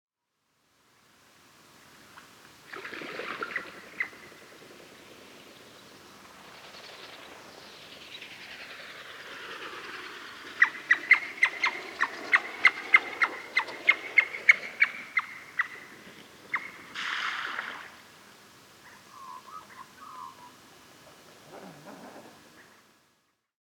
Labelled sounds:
Pink-eared Duck (Malacorhynchus membranaceus)
- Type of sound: flight call
- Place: Mount Wood Homestead area, Sturt NP, New South Wales, Australia
- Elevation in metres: 130
- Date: 2020-08-29 02:30